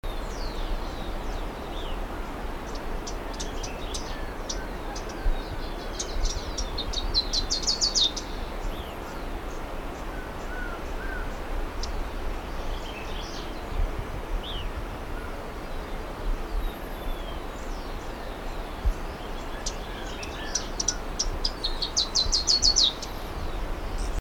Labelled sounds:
Black-crested Warbler (Myiothlypis nigrocristata)
- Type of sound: song
- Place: Leimebamba, Amazonas, Peru
- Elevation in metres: 2000
- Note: Unidentified sounds: